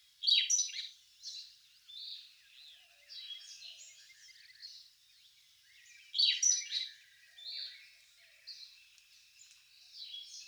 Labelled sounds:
Orange-billed Nightingale-Thrush (Catharus aurantiirostris)
- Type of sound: song
- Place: Santa Cecilia Jalieza, Santo Tomás Jalieza, Oaxaca, Mexico
- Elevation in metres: 1700
- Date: 2021-06-19 07:30